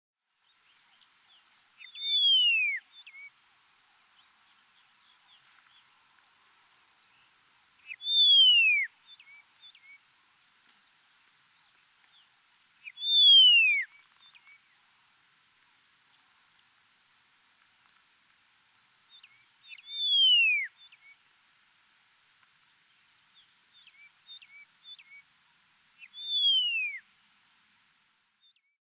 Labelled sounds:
Karoo Long-billed Lark (Certhilauda subcoronata)
- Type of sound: song
- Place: NE of Calvinia, Northern Cape, South Africa
- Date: 2017-09-20 07:00